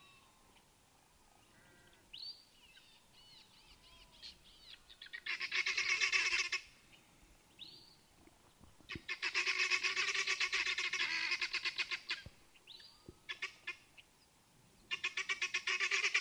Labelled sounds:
Helmeted Guineafowl (Numida meleagris)
- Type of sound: alarm call
- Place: Aberdeen Plain, Western District, Eastern Cape, South Africa
- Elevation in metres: 480
- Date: 2016-06-05 08:00
- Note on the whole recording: Birds calling from a thick row of bushes in the Karoo